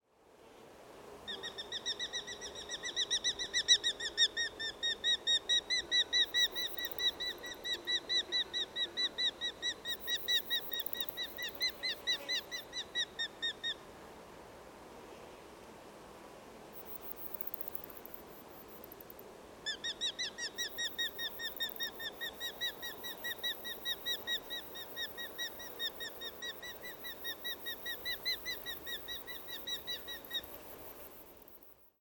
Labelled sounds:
Eurasian Hobby (Falco subbuteo)
- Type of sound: call, flight call
- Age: juvenile
- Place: Arrondissement de Gap (near Chorges), Hautes-Alpes, Provence-Alpes-Côte d'Azur, France
- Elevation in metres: 1100
- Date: 2023-09-04 09:00